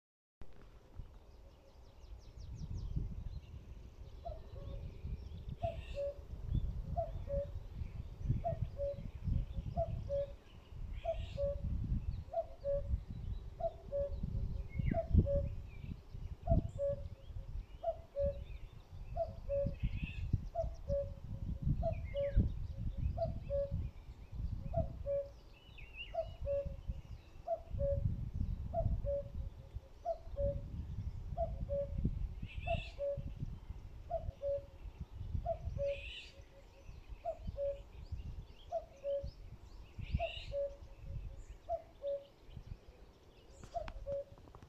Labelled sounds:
Common Cuckoo (Cuculus canorus)
- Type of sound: song
- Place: Gundinci, Općina Gundinci, Brodsko-posavska županija, Croatia
- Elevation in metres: 10
- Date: 2021-06-19 05:50